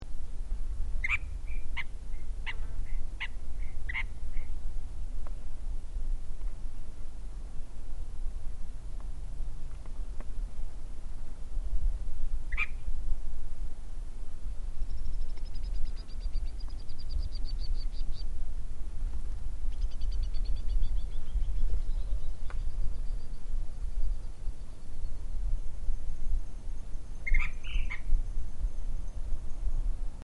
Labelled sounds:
Ash-throated Flycatcher (Myiarchus cinerascens)
- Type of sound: call
- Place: No Thoroughfare Canyon, Colorado National Monument, Colorado, United States
- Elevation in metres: 1520
- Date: 2012-06-15 07:28
- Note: antiphonal calls and responses between a mated pair. compare with XC104900